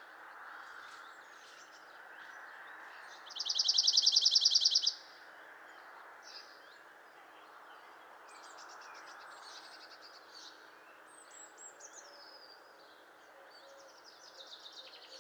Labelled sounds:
Cirl Bunting (Emberiza cirlus)